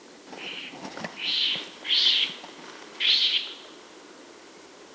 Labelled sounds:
Corsican Nuthatch (Sitta whiteheadi)
- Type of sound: alarm call, call, flight call
- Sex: female, male
- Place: Quenza, Corse-du-Sud, Corse, France
- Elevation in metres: 1200
- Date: 2019-04-06 07:00